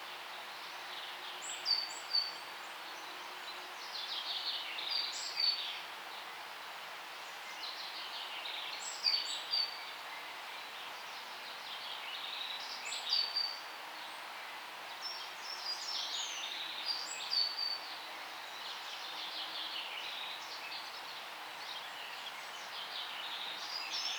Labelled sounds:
Great Tit (Parus major)
- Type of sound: call, song
- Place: Gemeinde Schlins (near Schlins), Feldkirch, Vorarlberg, Austria
- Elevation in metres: 550
- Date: 2021-02-25 10:35
- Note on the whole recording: unattended recording, garden - forest edge, mikro was situated close to a aspen tree with a woodpeckers hole (yesterday I saw a Great Spotted Woodpecker preparing the hole), weather is "fine" (=spring)